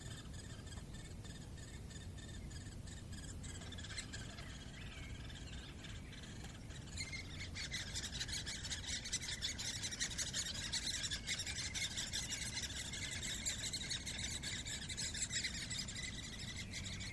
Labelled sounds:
Great Spotted Woodpecker (Dendrocopos major)
- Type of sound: begging call